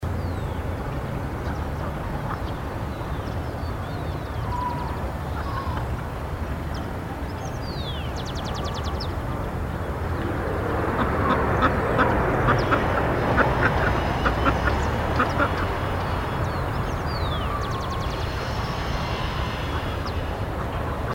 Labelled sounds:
Mallard (Anas platyrhynchos)
- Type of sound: song
- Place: Humedal Jaboque, ciudad de Bogota, Colombia
- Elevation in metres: 2300
- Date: 2011-10-28 08:00